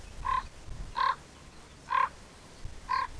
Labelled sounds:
Northern Raven (Corvus corax)
- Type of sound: call
- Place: Westbroek, De Bilt, Utrecht, Netherlands
- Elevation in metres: 0
- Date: 2022-06-07 15:38